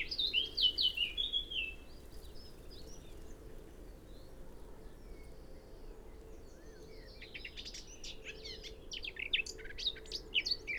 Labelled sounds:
Eurasian Blackcap (Sylvia atricapilla)
- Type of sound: song